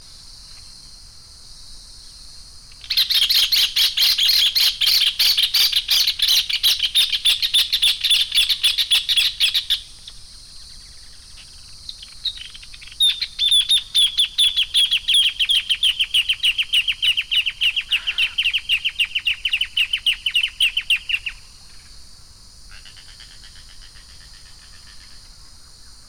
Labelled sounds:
Greater Thornbird (Phacellodomus ruber)
- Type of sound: ID certainty 100%. (Archiv. tape 379 side A track 35 seq. A)